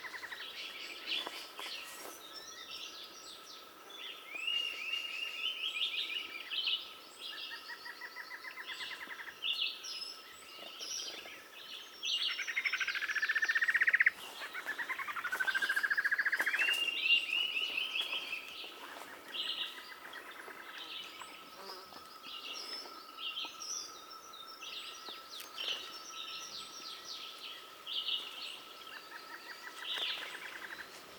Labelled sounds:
Pectoral Antwren (Herpsilochmus pectoralis)
- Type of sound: song